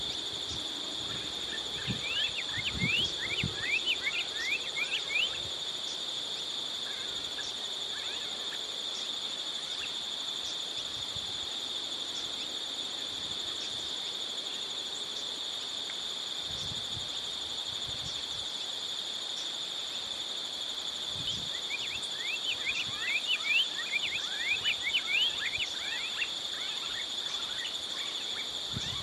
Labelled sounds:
Cinnamon Tanager (Schistochlamys ruficapillus)
- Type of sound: song
- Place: Cláudio, Minas Gerais, Brazil
- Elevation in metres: 850
- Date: 2013-04-27 09:30